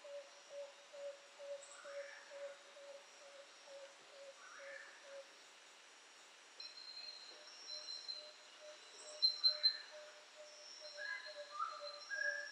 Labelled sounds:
Tawny-bellied Screech Owl (Megascops watsonii)
- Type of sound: song